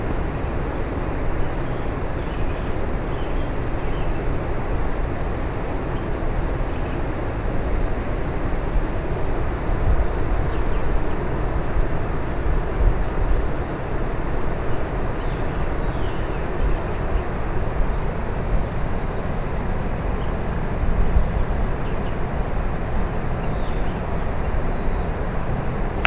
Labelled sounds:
Yellow-olive Flatbill (Tolmomyias sulphurescens)
- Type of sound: call, single call note
- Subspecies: aequatorialis
- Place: Catacocha, Loja, Ecuador
- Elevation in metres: 1900
- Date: 2015-03-20 15:00